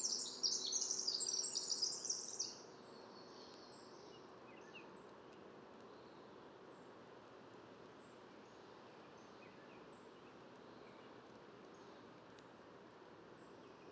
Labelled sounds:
Pacific Wren (Troglodytes pacificus)
- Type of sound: song